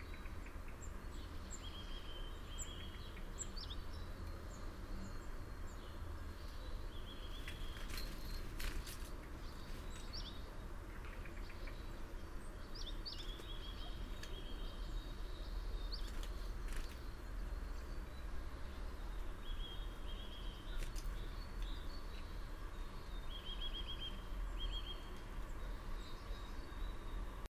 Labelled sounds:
Great Tit (Parus major)
- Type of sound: call